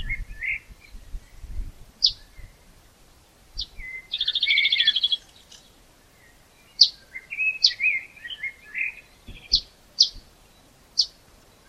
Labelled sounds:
Eastern Bonelli's Warbler (Phylloscopus orientalis)